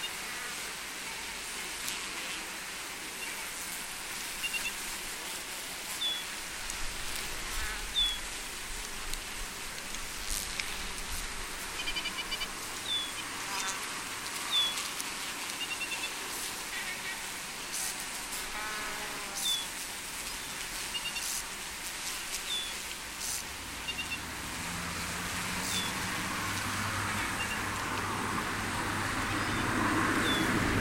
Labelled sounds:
Corsican Finch (Carduelis corsicana)
- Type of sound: call